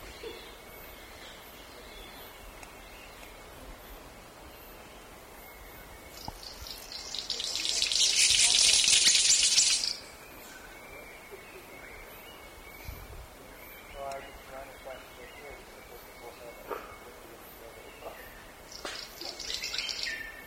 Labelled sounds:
King of Saxony Bird-of-paradise (Pteridophora alberti)
- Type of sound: song